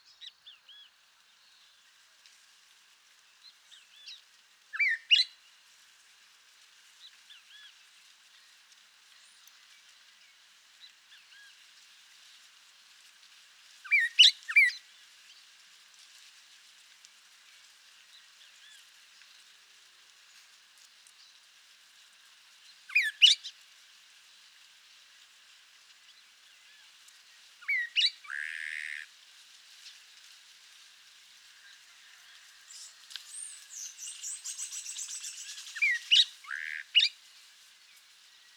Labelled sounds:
Blue Mockingbird (Melanotis caerulescens)
- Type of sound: song